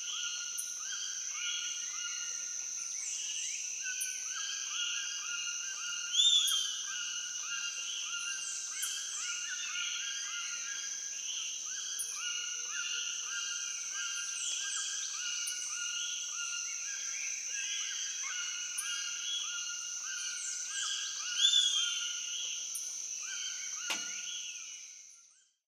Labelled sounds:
White Hawk (Pseudastur albicollis)
- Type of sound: song